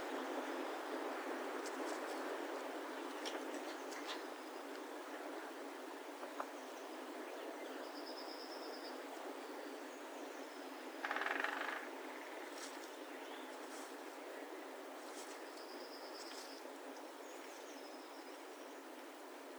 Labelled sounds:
Lesser Spotted Woodpecker (Dryobates minor)
- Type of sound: drumming